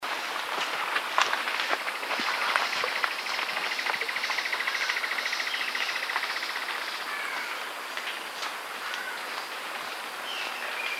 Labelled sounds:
Alagoas Foliage-gleaner (Philydor novaesi)
- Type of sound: call, song
- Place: Serra do Quengo, Usina Frei Caneca, Jaqueira, Pernambuco, Brazil
- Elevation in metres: 750
- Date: 2003-10-03 7:00
- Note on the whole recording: DCB 458-7, natural and after play-back; aggressive call at 2:25, just after play-back. This is the full take, XC181036 and XC 181059 are cuts from this take